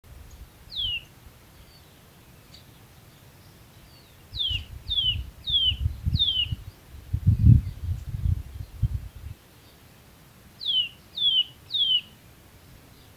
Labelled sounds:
Eurasian Nuthatch (Sitta europaea)
- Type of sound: song
- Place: Mesão Frio (São Nicolau) (near Mesão Frio), Vila Pouca de Aguiar, Vila Real, Portugal
- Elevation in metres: 750
- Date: 2018-04-14 12:30